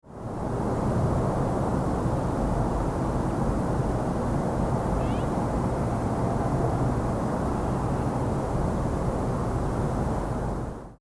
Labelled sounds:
Brambling (Fringilla montifringilla)
- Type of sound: flight call, nocturnal flight call
- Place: Pihlajamäki, Helsinki, Uusimaa, Finland
- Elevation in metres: 40
- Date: 2019-10-02 01:32